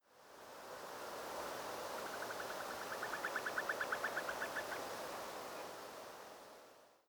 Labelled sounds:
Common Cuckoo (Cuculus canorus)
- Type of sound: nocturnal flight call
- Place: Tarnos, Landes, Nouvelle-Aquitaine, France
- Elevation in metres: 40
- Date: 2021-04-14 21:39